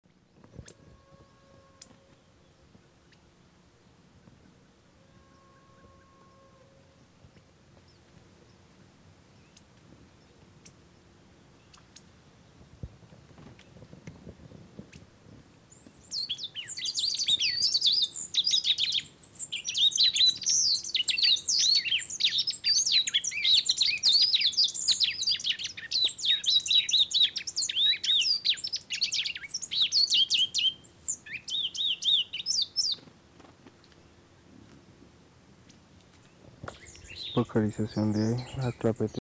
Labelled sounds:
Pale-naped Brushfinch (Atlapetes pallidinucha)
- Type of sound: song
- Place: Fusagasuga, Vereda San Miguel, cerca al nacimiento del rio Chocho, Colombia
- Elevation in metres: 2510
- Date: 2006-12-12 06:15